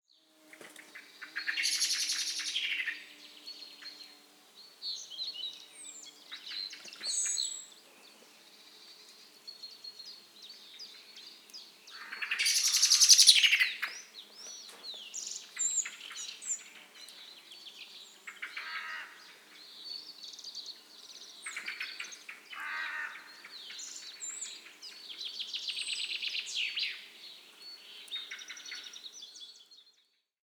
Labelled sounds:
Common Blackbird (Turdus merula)
- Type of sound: call
- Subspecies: aterrimus
- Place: Darkesh, Maneh Va Samalqan, North Khorasan Province, Iran
- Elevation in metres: 1600
- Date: 2022-04-29 19:00